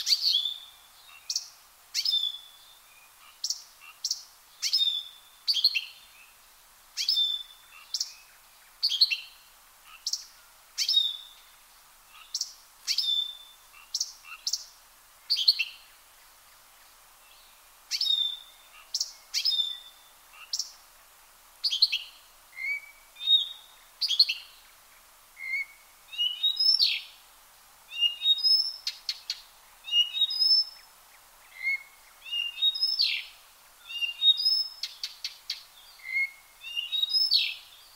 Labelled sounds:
Blyth's Reed Warbler (Acrocephalus dumetorum)